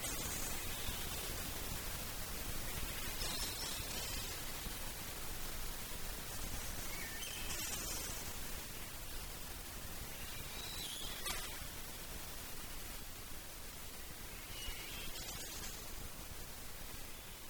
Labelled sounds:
Wood Thrush (Hylocichla mustelina)
- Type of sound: song